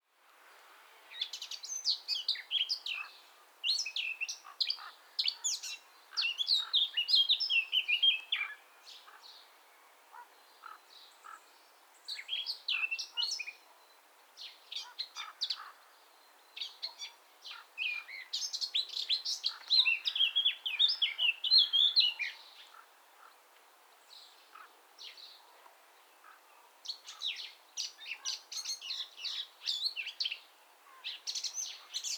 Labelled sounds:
Eurasian Blackcap (Sylvia atricapilla)
- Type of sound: song
- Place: Rankweil, Feldkirch, Vorarlberg, Austria
- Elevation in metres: 420
- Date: 2022-04-15 10:30